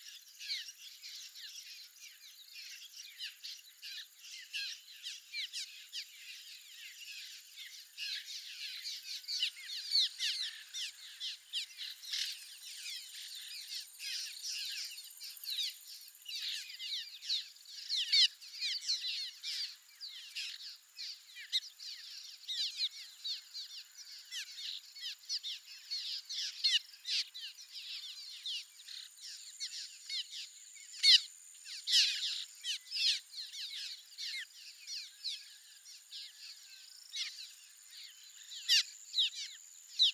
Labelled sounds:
American Cliff Swallow (Petrochelidon pyrrhonota)